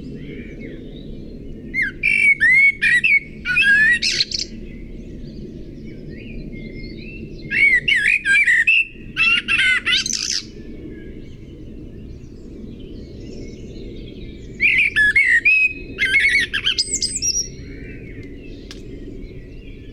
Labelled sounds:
Common Blackbird (Turdus merula)
- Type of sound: song